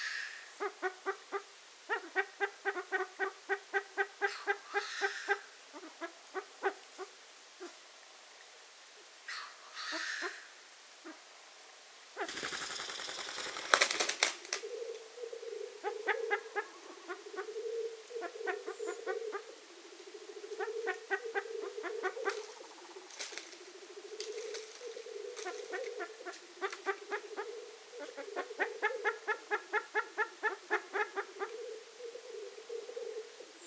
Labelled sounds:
Black Grouse (Lyrurus tetrix)